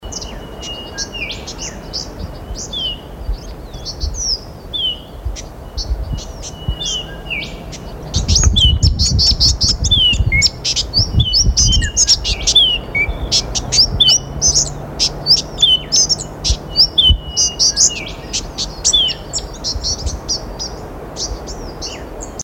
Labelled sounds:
Inland Thornbill (Acanthiza apicalis)
- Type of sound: song
- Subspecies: whitlocki
- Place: Collie Burn, Shire of Collie, Western Australia, Australia
- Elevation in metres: 200
- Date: 1997-09-20 09:30